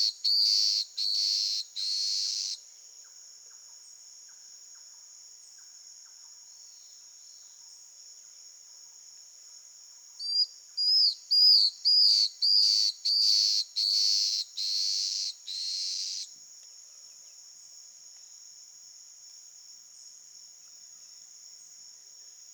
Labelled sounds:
Scaled Antbird (Drymophila squamata)
- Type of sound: song